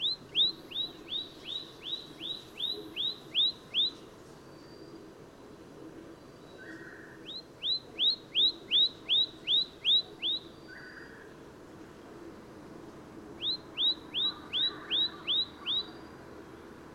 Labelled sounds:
Green-backed Tit (Parus monticolus)
- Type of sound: song
- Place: Zhongzhiguan Trail, Taiwan
- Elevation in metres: 2300
- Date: 2021-03-19 12:00